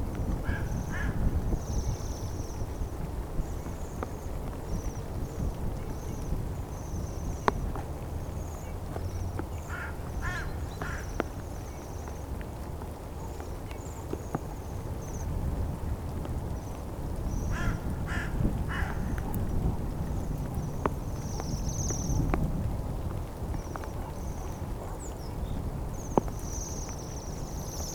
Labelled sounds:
Bohemian Waxwing (Bombycilla garrulus)
- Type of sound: call